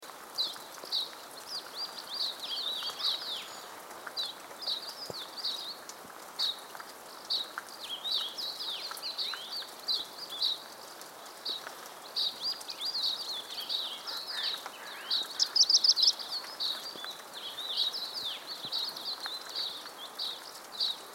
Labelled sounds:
Dark-breasted Rosefinch (Procarduelis nipalensis)
- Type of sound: song
- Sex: male
- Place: near Huayanzi tunnel, Balang Shan, Sichuan, China
- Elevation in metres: 3500
- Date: 2014-07-14 06:20
- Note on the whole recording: Male perched on top of concrete pole (+10 m high) along old closed road around the Huayanzi tunnel, looking over the valley. Light drizzle. The simple sparrow-like chirping is supposedly the song of this species. The loud song heard through the recording is from Common Rosefinch, omnipresent at this site. Recorded with internal microphone of Edirol R09-HR